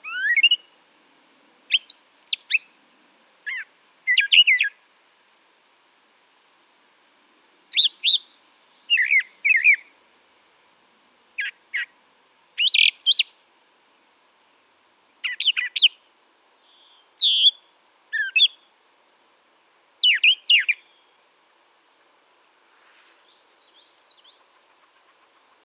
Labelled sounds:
Brown Thrasher (Toxostoma rufum)
- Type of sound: song